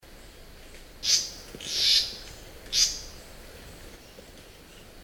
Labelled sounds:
Black Monarch (Symposiachrus axillaris)
- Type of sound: call
- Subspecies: fallax
- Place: Western Highlands Province, Papua New Guinea
- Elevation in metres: 2700
- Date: 2007-06-30 10:43